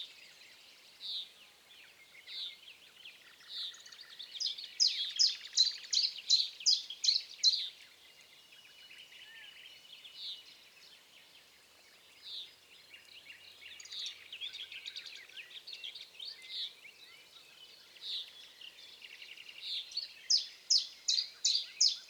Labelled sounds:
Common Chiffchaff (Phylloscopus collybita)
- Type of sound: song